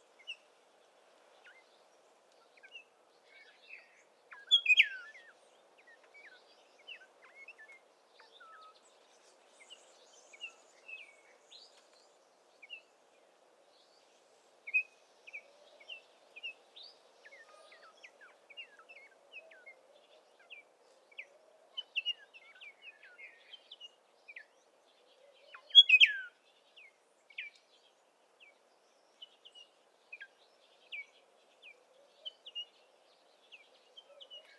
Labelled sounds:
Red-winged Starling (Onychognathus morio)
- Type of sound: call